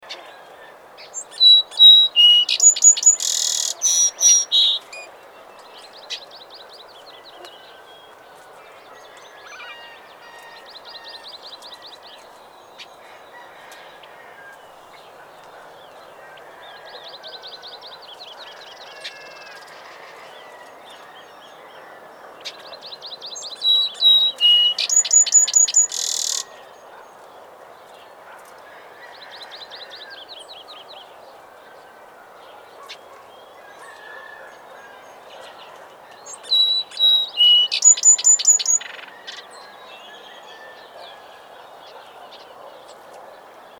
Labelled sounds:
Song Sparrow (Melospiza melodia)
- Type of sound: song
- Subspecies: mexicana
- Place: Laguna Chiconahuapan, Mexico
- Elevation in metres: 2600
- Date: 2015-03-15 07:16